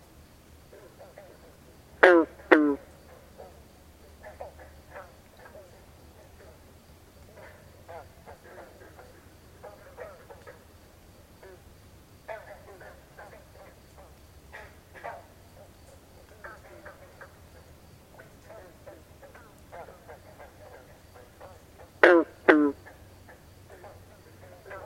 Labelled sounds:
Bronze Frog (Aquarana clamitans)
- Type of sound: advertisement call